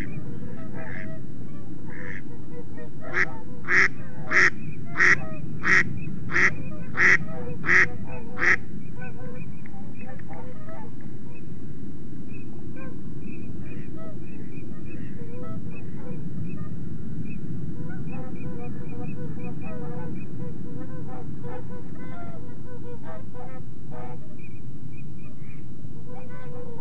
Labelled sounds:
Mallard (Anas platyrhynchos)
- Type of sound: call